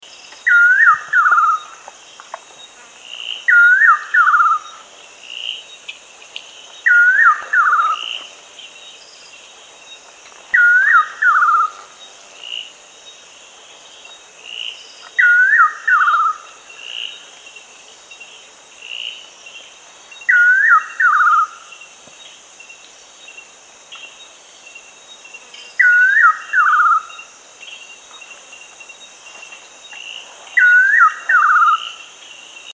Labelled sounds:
Black-shouldered Nightjar (Caprimulgus nigriscapularis)
- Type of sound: song
- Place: Kalakpa Forest (HQ), Ghana
- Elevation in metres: 80
- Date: 2016-04-18